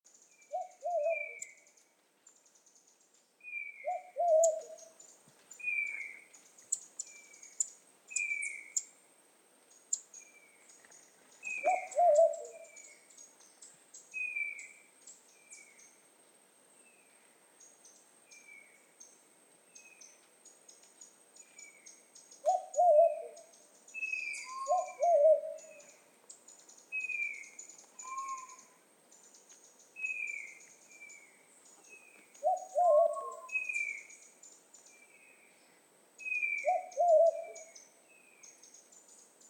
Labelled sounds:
Plumbeous Pigeon (Patagioenas plumbea)
- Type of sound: call, song
- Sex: male
- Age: adult
- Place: Sadiri Lodge, Bolivia
- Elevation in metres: 900
- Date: 2023-11-02 15:49
- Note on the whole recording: interval shortened at 1:29, at least three birds